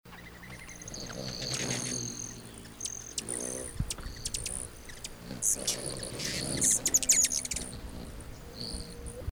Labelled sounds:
Rufous Hummingbird (Selasphorus rufus)
- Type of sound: call
- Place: Portal, Arizona, United States
- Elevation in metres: 1400
- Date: 2013-04-18 16:52
- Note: adult male (all recordings of this species from Portal are of migrants)